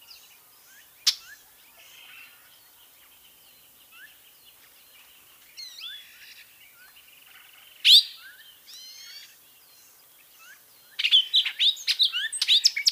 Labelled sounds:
Hooded Oriole (Icterus cucullatus)